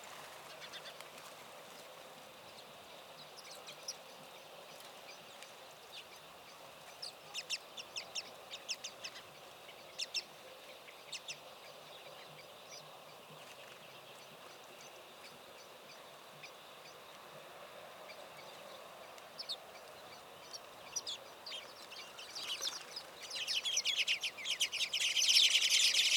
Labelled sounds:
Spanish Sparrow (Passer hispaniolensis)
- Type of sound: call